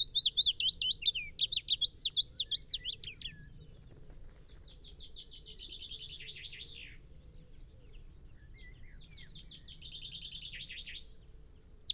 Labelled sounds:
Willow Warbler (Phylloscopus trochilus)
- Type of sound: song